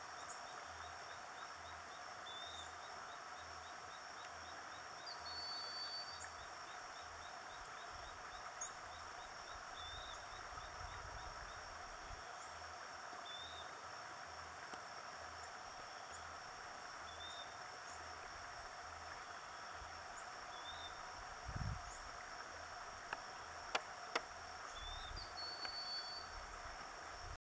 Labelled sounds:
Broad-winged Hawk (Buteo platypterus)
- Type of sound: call